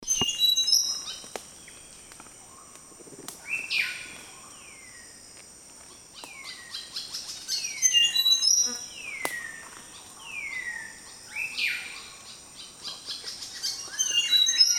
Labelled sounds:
Black Thicket Fantail (Rhipidura maculipectus)
- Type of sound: call
- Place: Klasow Valley, Sorong, Papua Barat, Indonesia
- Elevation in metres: 100
- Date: 2017-11-02 10:00